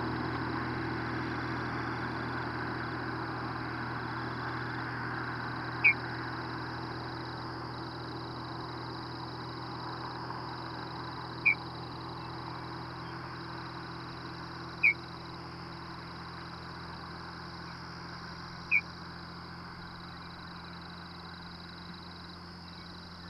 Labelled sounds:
Western Meadowlark (Sturnella neglecta)